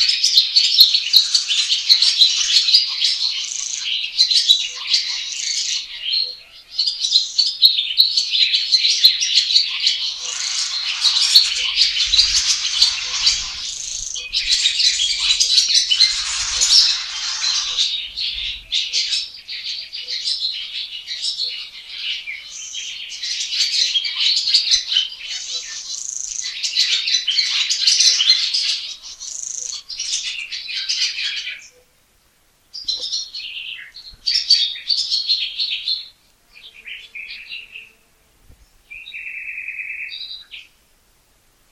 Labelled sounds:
Barn Swallow (Hirundo rustica)